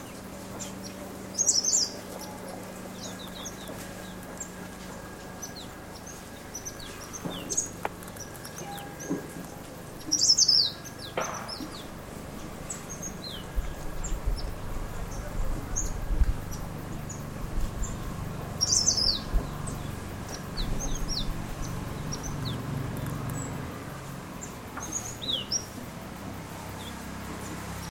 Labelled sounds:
Himalayan Black-lored Tit (Machlolophus xanthogenys)
- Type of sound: call
- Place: Sat Tal, Naini Tal area, Uttarakhand, India
- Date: 2011-02-02